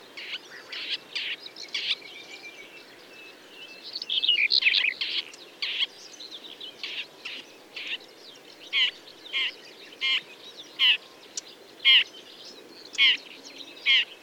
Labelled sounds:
Red-backed Shrike (Lanius collurio)
- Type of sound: call
- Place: Blagadarnoe, Kazakhstan
- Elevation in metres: 1078
- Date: 2011-05-23 06:05